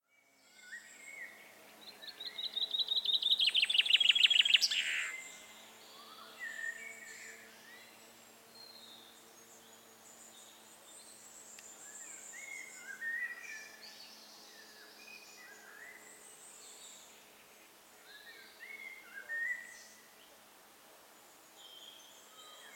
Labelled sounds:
Common Chaffinch (Fringilla coelebs)
- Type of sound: song
- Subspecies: moreletti
- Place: Azores, Portugal
- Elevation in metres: 500
- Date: 2015-07-04 14:30